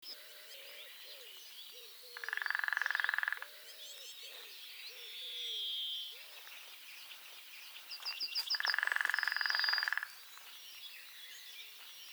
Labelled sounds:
Lesser Spotted Woodpecker (Dryobates minor)
- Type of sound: drumming
- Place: Teerofenbrücke, Uckermark (near Schwedt/Unteres Odertal), Gryfino County, Brandenburg, Germany
- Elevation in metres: 0
- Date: 2019-05-26 06:48